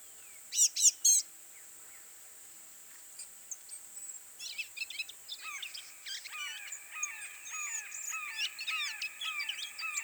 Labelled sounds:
Blue-grey Gnatcatcher (Polioptila caerulea)